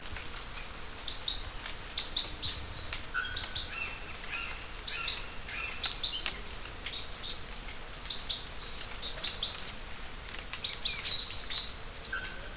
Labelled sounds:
Scaled Antbird (Drymophila squamata)
- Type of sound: call
- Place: Itapoá - Volta Velha, Santa Catarina, Brazil
- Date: 2004-08-10 10:00
- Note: (Archiv. tape 334 side B track 1 seq. A)